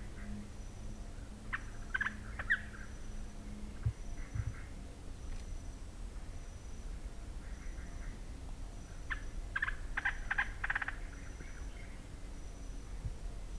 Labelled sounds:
Western Nicator (Nicator chloris)